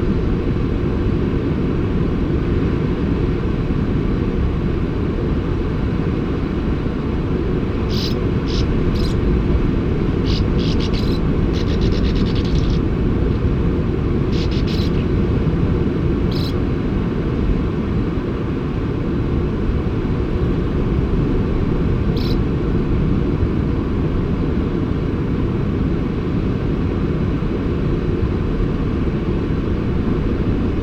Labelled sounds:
Sand Martin (Riparia riparia)